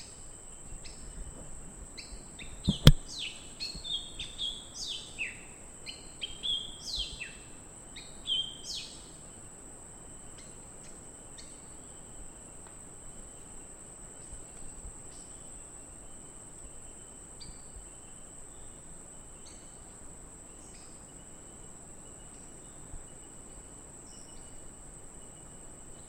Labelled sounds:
Giant Sunbird (Dreptes thomensis)
- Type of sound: song